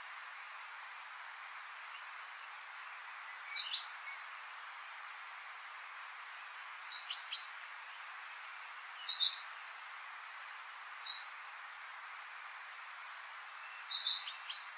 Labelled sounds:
Common Chaffinch (Fringilla coelebs)
- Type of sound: call